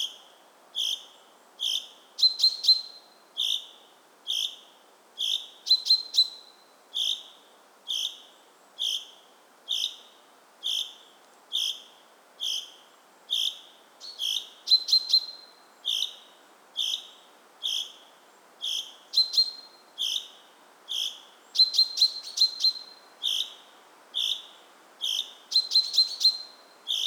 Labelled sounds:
Common Chaffinch (Fringilla coelebs)